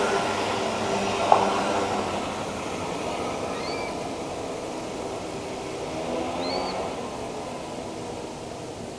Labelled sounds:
Little Grebe (Tachybaptus ruficollis)
- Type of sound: nocturnal flight call
- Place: Moeskroen, Henegouwen, Waals Gewest, Belgium
- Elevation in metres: 30
- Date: 2020-05-17 23:30